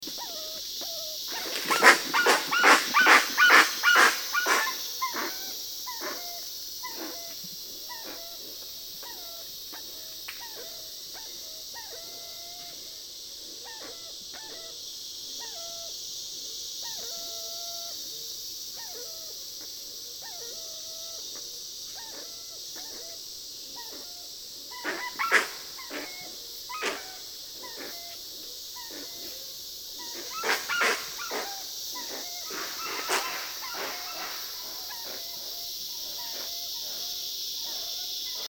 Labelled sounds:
Spix's Guan (Penelope jacquacu)
- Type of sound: call
- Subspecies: jacquacu
- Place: Yasuní Research Station, Parque Nacional Yasuní, Orellana, Ecuador
- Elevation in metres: 250
- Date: 2011-01-10 14:00